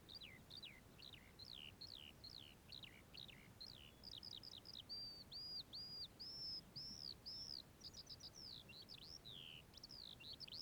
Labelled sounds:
Eurasian Skylark (Alauda arvensis)
- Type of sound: song